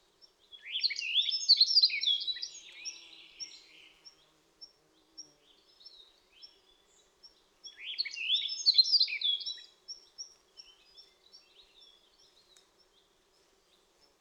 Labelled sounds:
Rustic Bunting (Emberiza rustica)
- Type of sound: song